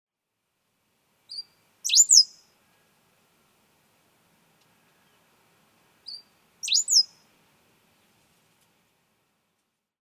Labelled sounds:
Serra Finch (Embernagra longicauda)
- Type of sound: canto
- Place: Morro do Pai Inácio, Brazil
- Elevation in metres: 950
- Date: 2018-03-27 07:05